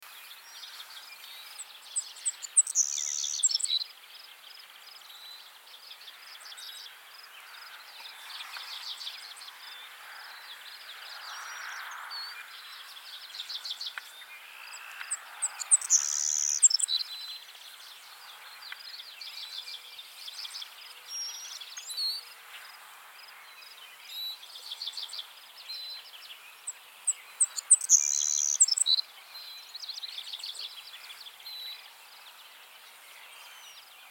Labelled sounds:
Savannah Sparrow (Passerculus sandwichensis)
- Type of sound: song
- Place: Dordt College Prairie, Sioux, Iowa, United States
- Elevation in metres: 425
- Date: 2011-07-03 07:36
- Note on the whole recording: Natural song delivered from a chain-link fence around a soccer field that borders a restored prairie. Song gets a bit louder toward the end of the cut